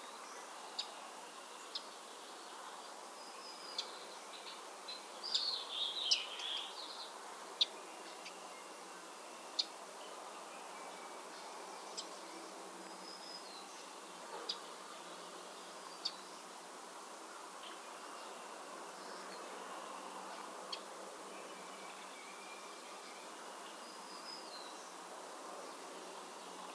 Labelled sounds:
Wilson's Warbler (Cardellina pusilla)